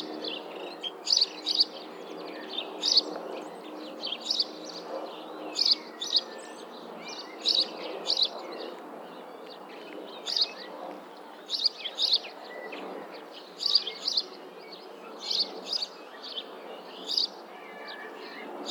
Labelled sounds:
House Sparrow (Passer domesticus)
- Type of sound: song